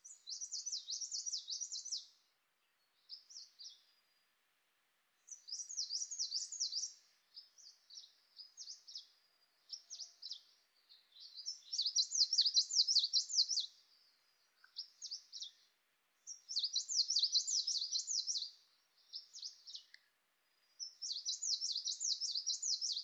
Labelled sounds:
Claudia's Leaf Warbler (Phylloscopus claudiae)
- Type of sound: song